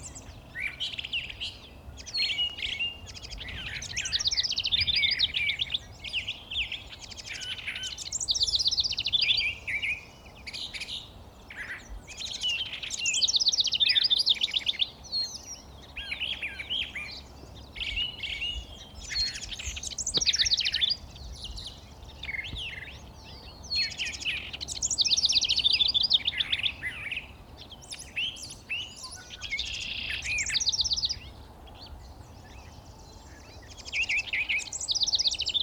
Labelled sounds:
Brown Thrasher (Toxostoma rufum)
- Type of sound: song